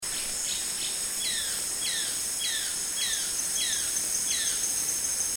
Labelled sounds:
Ochre-bellied Flycatcher (Mionectes oleagineus)
- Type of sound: song
- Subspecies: oleagineus
- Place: Bosque de los Carpinteros - San Jorge/Morelia, Caquetá, Colombia
- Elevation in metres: 260
- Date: 2021-03-14 13:00